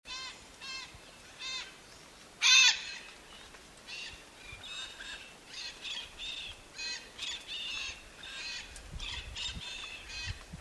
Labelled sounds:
Golden-plumed Parakeet (Leptosittaca branickii)
- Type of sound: call
- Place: Bosque Protector Cooperativa Jima, Gualaquiza, Morona Santiago, Ecuador
- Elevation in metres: 3000
- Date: 2013-04-16 17:30